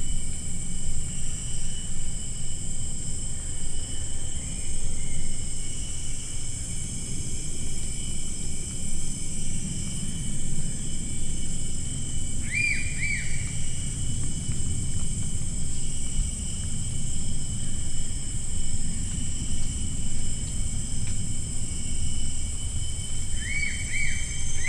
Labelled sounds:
Crested Serpent Eagle (Spilornis cheela)
- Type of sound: flight call